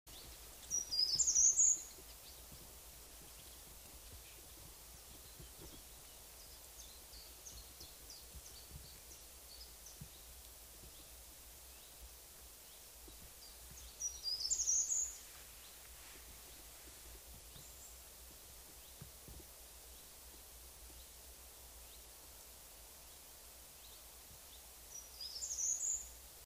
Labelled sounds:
Short-toed Treecreeper (Certhia brachydactyla)
- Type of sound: song
- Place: refugio de la serpiente, estepa, Sevilla, Andalucía, Spain
- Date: 2015-12-21